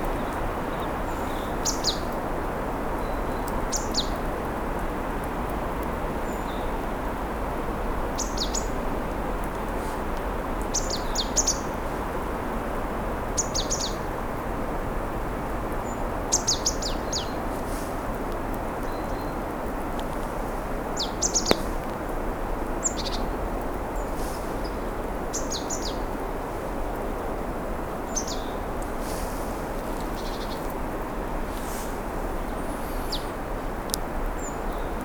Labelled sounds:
Marsh Tit (Poecile palustris)
- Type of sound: call